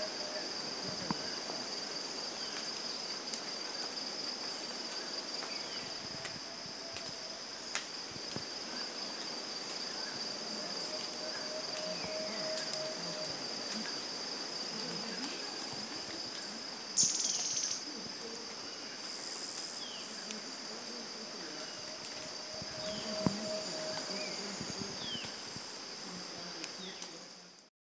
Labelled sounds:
Plain-backed Antpitta (Grallaria haplonota)
- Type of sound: song